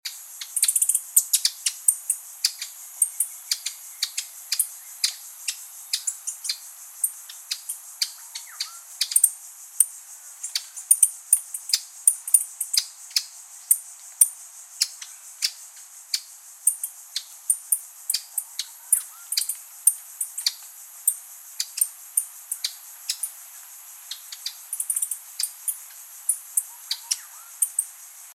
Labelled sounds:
Grey-headed Tanager (Eucometis penicillata)
- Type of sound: call
- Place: Gamboa, Colon province, Panama
- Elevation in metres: 80
- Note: small family group (possibly juvs)